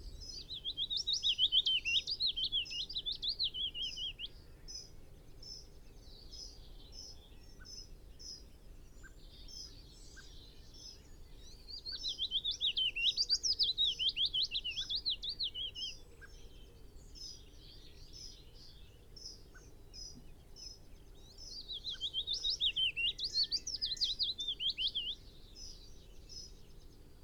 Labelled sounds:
Willow Warbler (Phylloscopus trochilus)
- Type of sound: song